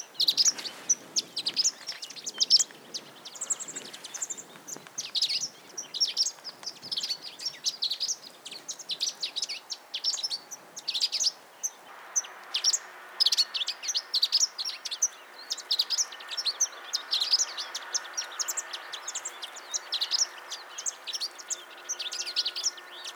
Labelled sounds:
Giant Conebill (Conirostrum binghami)
- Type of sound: song